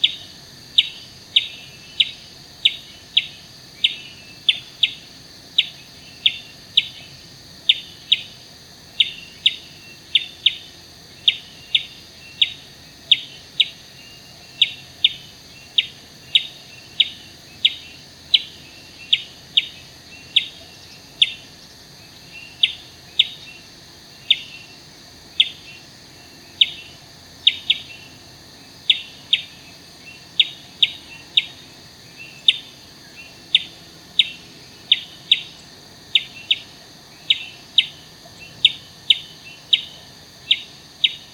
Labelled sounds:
Long-billed Spiderhunter (Arachnothera robusta)
- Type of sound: call
- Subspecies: robusta
- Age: adult
- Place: Peninsular Malaysia (near Kampar), Perak, Malaysia
- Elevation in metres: 50
- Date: 2020-11-30 08:40
- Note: The Long-billed Spiderhunter is a fairly vocal bird when feeding, when moving from tree to tree or at times calling out from a tall perch. I managed a number of recordings of calls. It is hard to say that any of these are ‘songs’ and most sound like territorial or contact calls. There were two main forms that I heard, both using the same vocalisation but in different ways. The first is a slower, intermittent single, short ‘chit’ or ‘chip’ note (at times 2 notes close together), repeated every 0.5 seconds (I counted 100 notes per minute) and can continue for long durations of a few minutes. A recording of this call type can be heard here